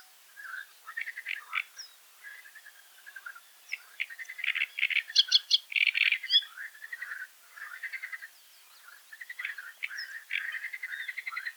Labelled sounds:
Great Reed Warbler (Acrocephalus arundinaceus)
- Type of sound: song